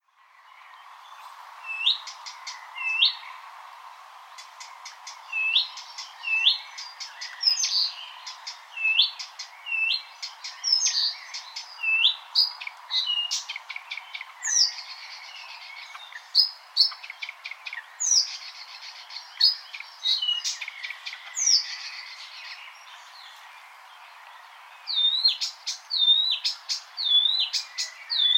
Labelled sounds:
Blyth's Reed Warbler (Acrocephalus dumetorum)
- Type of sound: song
- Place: Täby, Täby Municipality, Stockholms län, Sweden
- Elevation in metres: 10
- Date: 2019-06-06 10:00